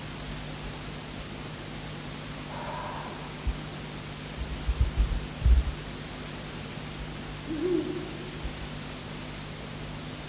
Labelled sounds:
Pere David's Owl (Strix davidi)
- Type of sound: song